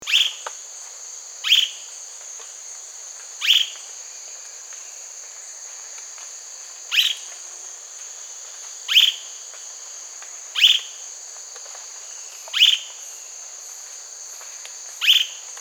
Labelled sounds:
Ash-throated Gnateater (Conopophaga peruviana)
- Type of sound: song
- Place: Yasuní Research Station, Parque Nacional Yasuní, Orellana, Ecuador
- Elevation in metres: 280
- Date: 2008-01-07 09:41